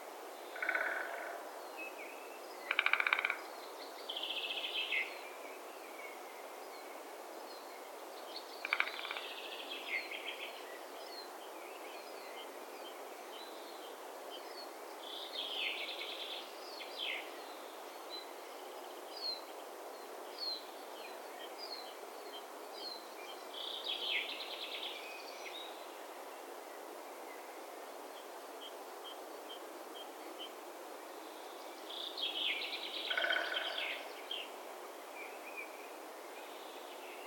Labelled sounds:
Great Spotted Woodpecker (Dendrocopos major)